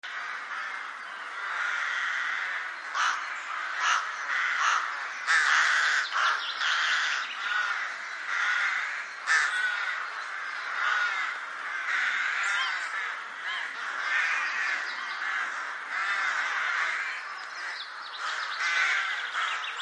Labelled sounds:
Rook (Corvus frugilegus)
- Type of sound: call, flight call, group calls, social calls
- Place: Obermeitingen, Lohwald, Landsberg am Lech, Oberbayern, Bayern, Germany
- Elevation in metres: 550
- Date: 2014-04-12 11:28